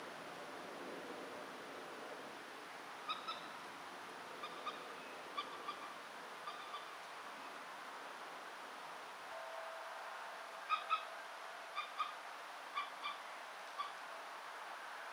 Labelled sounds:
Common Moorhen (Gallinula chloropus)
- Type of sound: NFC, Nocturnal Flight Call, flight call
- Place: Rochefort, Charente-Maritime, Nouvelle-Aquitaine, France
- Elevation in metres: 0
- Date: 2019-05-19 23:30